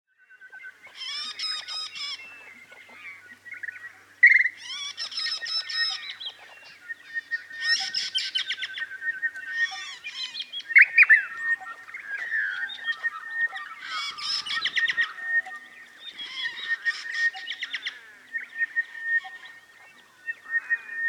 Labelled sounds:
Chestnut-crowned Babbler (Pomatostomus ruficeps)
- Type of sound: call
- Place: Paroo Darling National Park, New South Wales, Australia
- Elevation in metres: 120
- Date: 2021-10-03 08:00